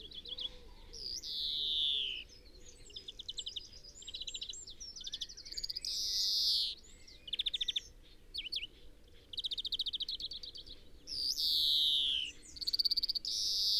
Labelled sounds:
European Greenfinch (Chloris chloris)
- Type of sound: call, song
- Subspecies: harrisoni
- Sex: male
- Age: adult
- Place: Ryedale District (near Helperthorpe), North Yorkshire, England, United Kingdom
- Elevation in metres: 80
- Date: 2021-06-11 05:24
- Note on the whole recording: Greenfinch call ... song ... dpa 4060s in parabolic to MixPre3 ... not edited ... background noise